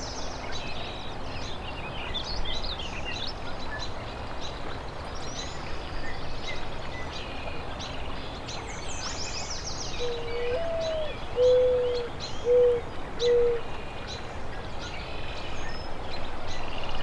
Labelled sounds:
Mourning Dove (Zenaida macroura)
- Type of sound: song